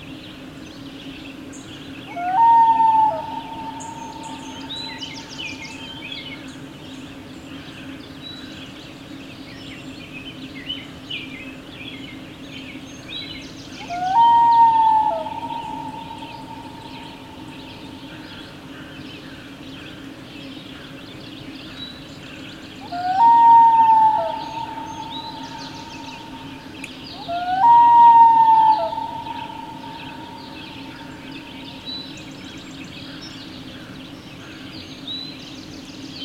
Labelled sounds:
Common Loon (Gavia immer)
- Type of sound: song